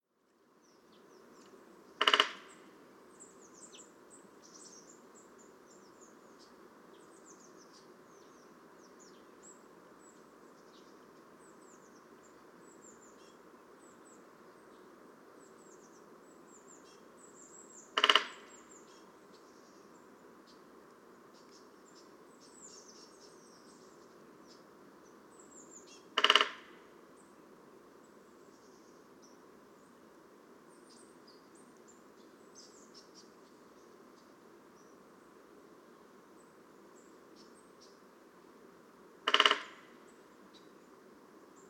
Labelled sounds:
Great Spotted Woodpecker (Dendrocopos major)
- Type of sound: drumming
- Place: Baggböle, Umeå, Västerbottens län, Sweden
- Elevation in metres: 10
- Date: 2020-03-04 09:00